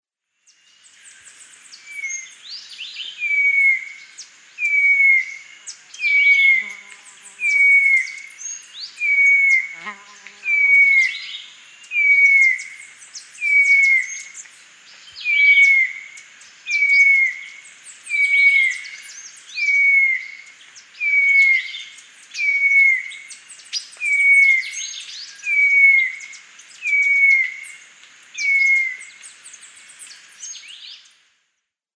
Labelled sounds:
Slaty-capped Shrike-Vireo (Vireolanius leucotis)
- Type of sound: song
- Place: El Pauji road, Bolivar 750 -, Venezuela
- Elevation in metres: 950
- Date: 2002-07-31 10:00